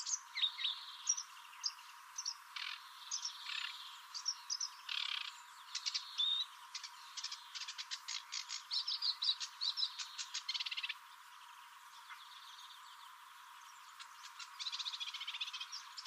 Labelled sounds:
Sedge Warbler (Acrocephalus schoenobaenus)
- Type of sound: song